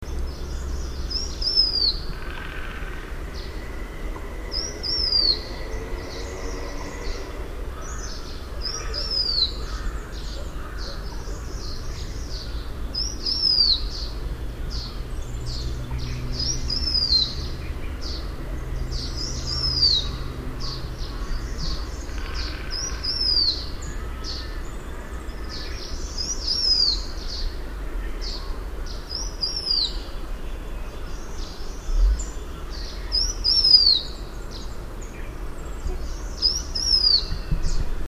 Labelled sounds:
Blue-winged Minla (Actinodura cyanouroptera)
- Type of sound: song?
- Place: Shillong, Meghalaya, India
- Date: 2006-03-06